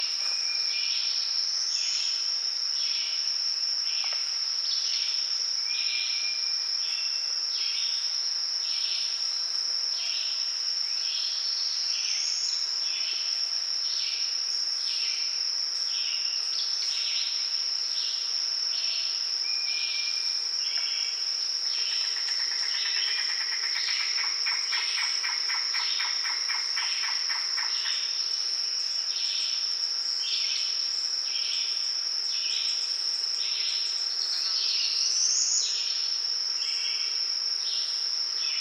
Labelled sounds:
Red-eyed Vireo (Vireo olivaceus)
- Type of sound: song
- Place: Belknap Precinct (near Belknap), Johnson County, Illinois, United States
- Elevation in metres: 130
- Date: 2022-07-02 07:04